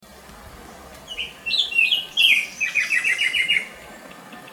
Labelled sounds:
Black-backed Grosbeak (Pheucticus aureoventris)
- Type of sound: song
- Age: adult
- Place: Cajicá, Cajicá, Cundinamarca, Colombia
- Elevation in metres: 2600
- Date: 0202-02-07 09:30
- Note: individuo observado en matorral nativo